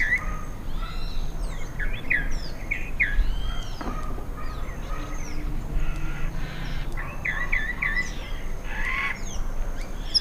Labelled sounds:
Tropical Mockingbird (Mimus gilvus)
- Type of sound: song